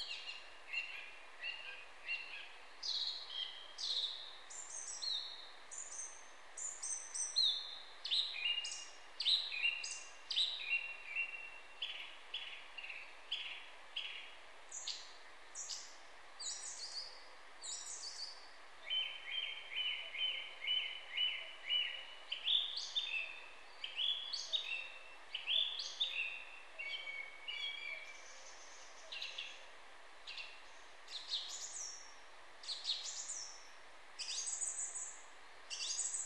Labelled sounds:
Song Thrush (Turdus philomelos)
- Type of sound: song